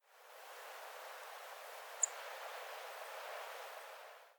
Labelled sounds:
Song Thrush (Turdus philomelos)
- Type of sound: nocturnal flight call
- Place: Ventotene, Provincia di Latina, Lazio, Italy
- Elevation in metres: 30
- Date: 2021-10-28 02:22